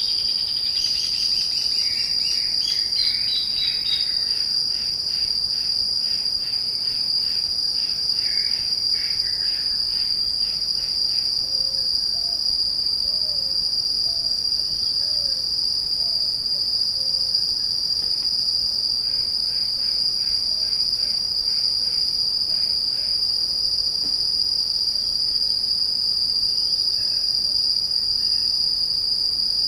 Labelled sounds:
Tataupa Tinamou (Crypturellus tataupa)